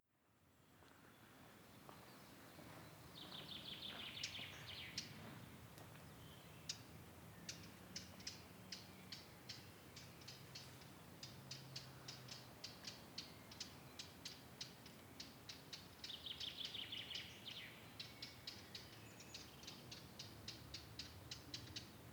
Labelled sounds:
Eurasian Blackcap (Sylvia atricapilla)
- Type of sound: alarm call, song
- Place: Naturpark Stromberg-Heuchelberg, Baden-Württemberg, Germany
- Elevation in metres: 300
- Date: 2018-04-08 15:45